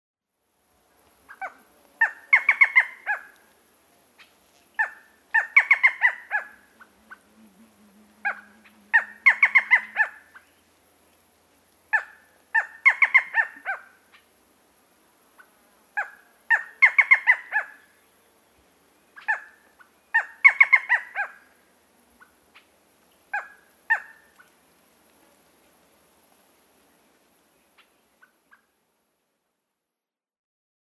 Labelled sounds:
Barred Forest Falcon (Micrastur ruficollis)
- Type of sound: song
- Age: adult
- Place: Estrada do Pico do Diamante, Campos do Jordão, São Paulo, Brazil
- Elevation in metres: 1800
- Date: 2013-04-07 07:30